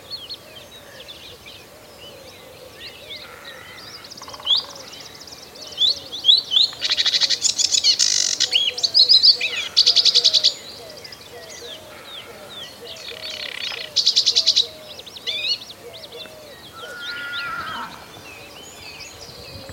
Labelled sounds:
Sedge Warbler (Acrocephalus schoenobaenus)
- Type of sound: song